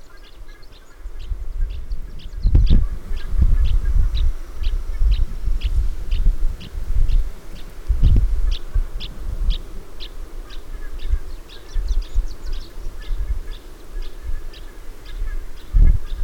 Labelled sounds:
Jalca Tapaculo (Scytalopus frankeae)
- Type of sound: song